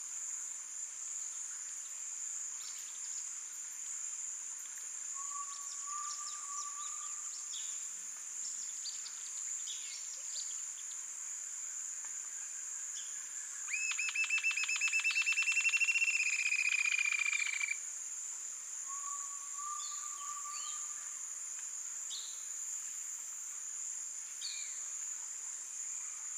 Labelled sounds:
Bluish-fronted Jacamar (Galbula cyanescens)
- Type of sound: song